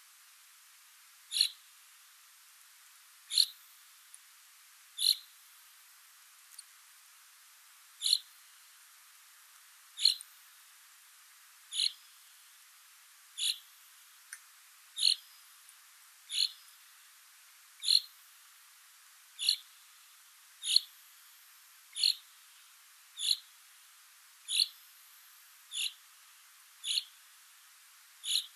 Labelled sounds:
Common Chaffinch (Fringilla coelebs)
- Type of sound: call